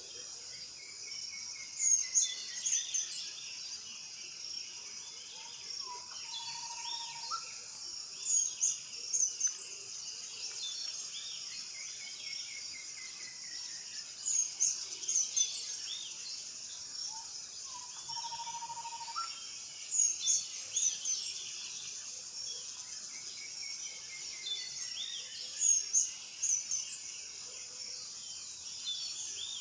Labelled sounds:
Rufous-and-white Wren (Thryophilus rufalbus)
- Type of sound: song